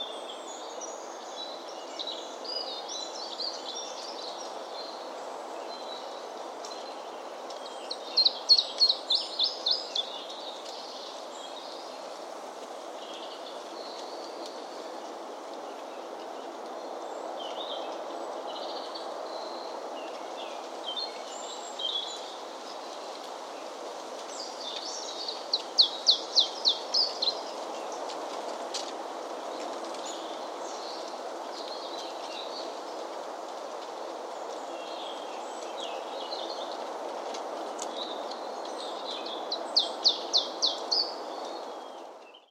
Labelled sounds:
Iberian Chiffchaff (Phylloscopus ibericus)
- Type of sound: subsong